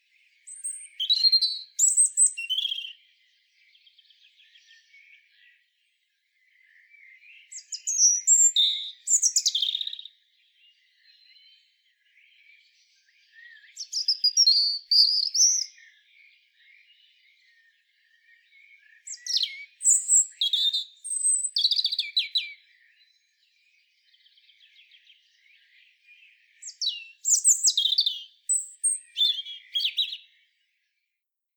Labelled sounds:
European Robin (Erithacus rubecula)
- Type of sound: song